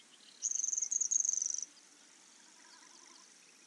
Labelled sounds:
Common Grasshopper Warbler (Locustella naevia)
- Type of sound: subsong
- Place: Lawki Swamp, Biebrza NP, Gm. Trzcianne, moniecki, podlaskie, Poland
- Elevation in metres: 100
- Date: 2020-05-22 3:10